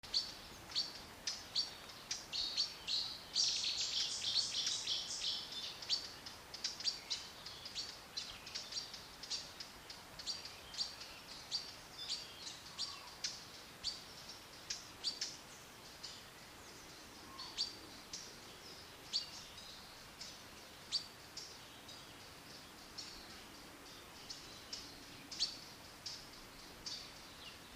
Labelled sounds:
European Pied Flycatcher (Ficedula hypoleuca)
- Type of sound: call
- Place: ruta del agua, guillena, sevilla, andalucía, Spain
- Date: 2015-09-14
- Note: Pájaro migrante. El ecosistema consiste en un sendero y los alrededores de un río restaurados con árboles de ribera como Populus Sp., Salix, etc., vegetacón riparia y más lejos bosque de tipo mediterráneo. Esta restauración se hizo después de que la presa de las minas de Aznalcóllar reventara y contaminara toda la zona